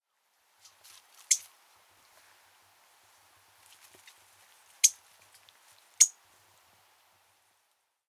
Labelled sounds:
Savi's Warbler (Locustella luscinioides)
- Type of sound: call
- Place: Häädemeeste Parish, Pärnu County, Estonia
- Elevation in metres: 0
- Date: 2021-07-25 06:30